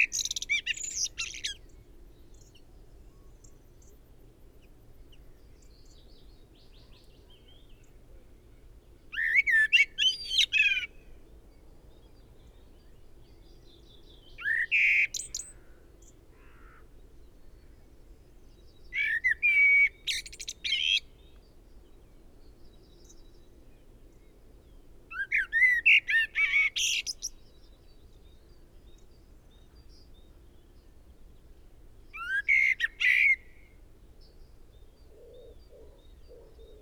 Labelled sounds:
Common Blackbird (Turdus merula)
- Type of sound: song